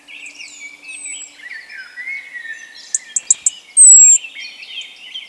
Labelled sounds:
European Robin (Erithacus rubecula)
- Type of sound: call
- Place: Saint-Pierre, Jura, Bourgogne-Franche-Comté, France
- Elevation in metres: 900
- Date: 2020-04-25 06:30